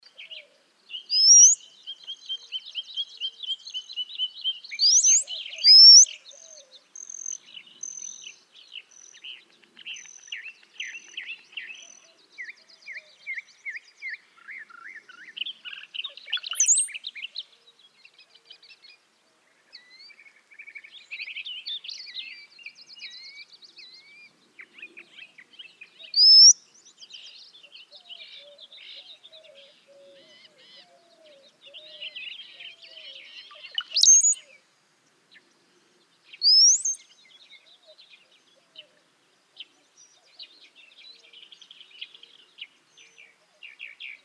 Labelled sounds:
Brown-headed Cowbird (Molothrus ater)
- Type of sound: call, song
- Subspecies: obscurus
- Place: San Simon Cienega, Cochise County, Arizona, United States
- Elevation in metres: 1100
- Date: 2015-05-05 08:22
- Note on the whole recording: male singing and calling from the top of a mesquite (all perched)